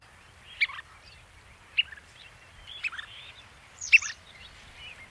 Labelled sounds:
Dunlin (Calidris alpina)
- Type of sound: call
- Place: Oualidia, Morocco
- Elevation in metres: 0
- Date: 2012-04-24 06:30